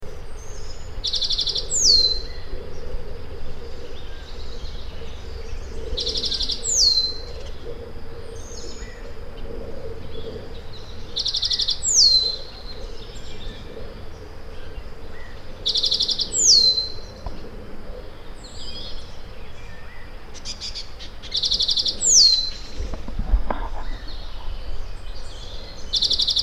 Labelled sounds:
Spotted Towhee (Pipilo maculatus)
- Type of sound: song
- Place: Tamarack Ranch SWA, E Sector, Logan County, Colorado, United States
- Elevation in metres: 1100
- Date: 2016-06-01 08:37